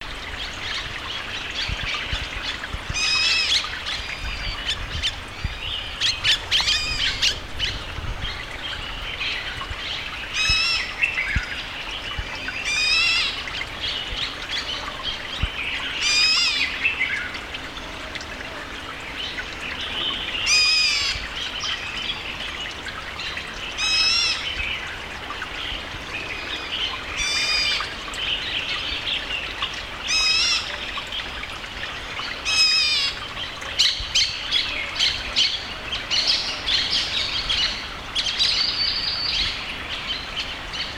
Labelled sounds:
Black Bulbul (Hypsipetes leucocephalus)
- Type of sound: call
- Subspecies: leucocephalus
- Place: Tai Om, Lam Tsuen, Tai Po, Hong Kong, China
- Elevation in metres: 140
- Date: 2017-03-03 09:00
- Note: Several other individuals present in background